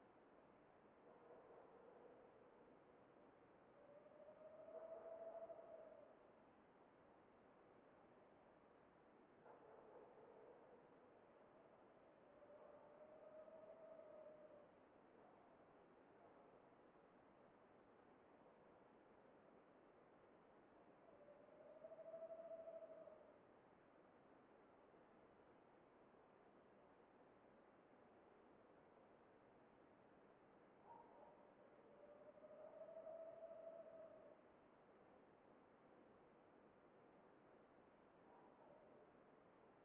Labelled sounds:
Tawny Owl (Strix aluco)